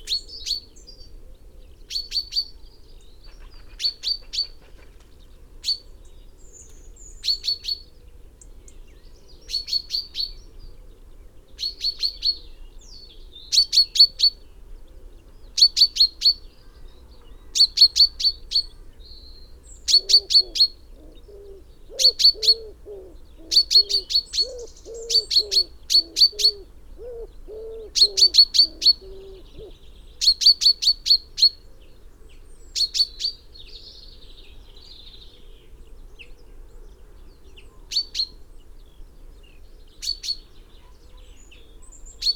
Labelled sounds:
Common Chaffinch (Fringilla coelebs)